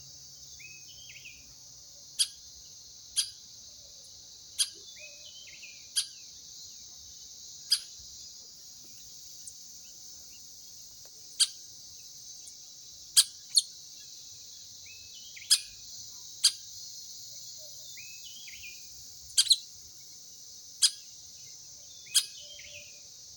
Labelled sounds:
Streaked Flycatcher (Myiodynastes maculatus)
- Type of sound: song